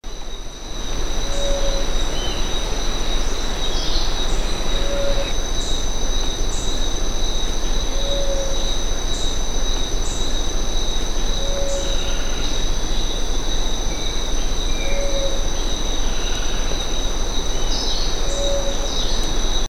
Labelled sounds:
Violaceous Quail-Dove (Geotrygon violacea)
- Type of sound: song
- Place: Pitilla Biological Station, Guancaste Conservation Area, Guanacaste, Costa Rica
- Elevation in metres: 800
- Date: 2006-04-02 07:00